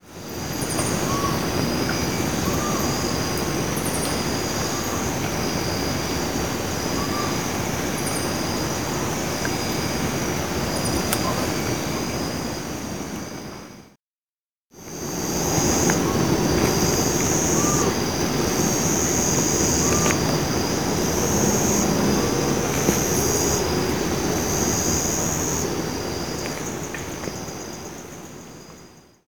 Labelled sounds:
Collared Forest Falcon (Micrastur semitorquatus)
- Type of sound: call
- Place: Cerro Lodge, Tarcoles, Puntarenas, Costa Rica
- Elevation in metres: 70
- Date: 2018-11-06 04:56
- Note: Pre-dawn calls. Two brief clips recorded via cellphone were combined into one file